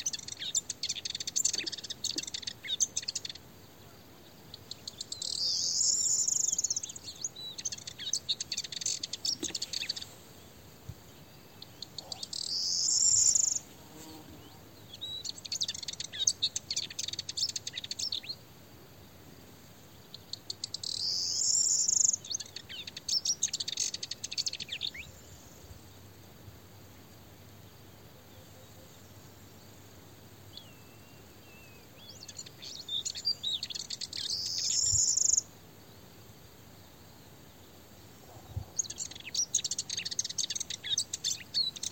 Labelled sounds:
Sardinian Warbler (Curruca melanocephala)
- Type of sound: song